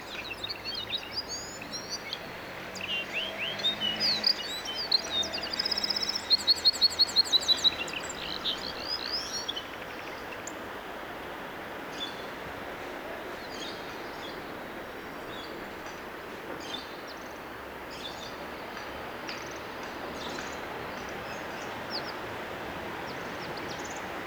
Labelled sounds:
Atlantic Canary (Serinus canaria)
- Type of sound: song